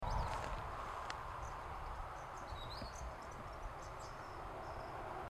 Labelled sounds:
Weebill (Smicrornis brevirostris)
- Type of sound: call
- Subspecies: brevirostris
- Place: Rutherglen, Victoria, Australia
- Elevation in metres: 150
- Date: 2014-05-28 14:00
- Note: A small flock of birds calling from roadside vegetation